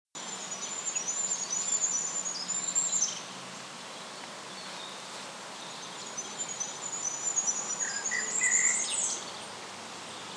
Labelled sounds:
Goldcrest (Regulus regulus)
- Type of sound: song
- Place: Königstuhl Heidelberg, Germany
- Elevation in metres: 350
- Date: 2018-07-15 17:04